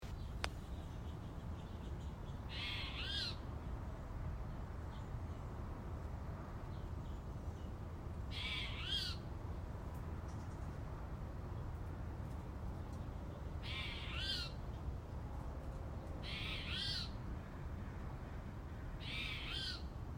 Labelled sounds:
Spotted Towhee (Pipilo maculatus)
- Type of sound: dawn song
- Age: adult
- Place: Irvine, Orange County, California, United States
- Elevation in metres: 80
- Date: 2021-09-11 07:00
- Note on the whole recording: Resident bird usually seen in the same location